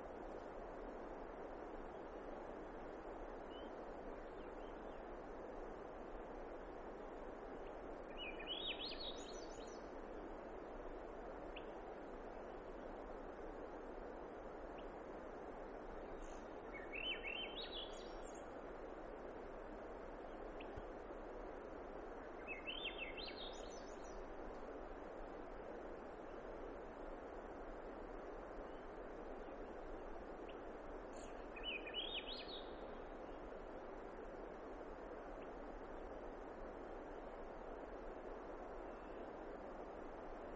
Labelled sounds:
Swainson's Thrush (Catharus ustulatus)
- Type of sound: song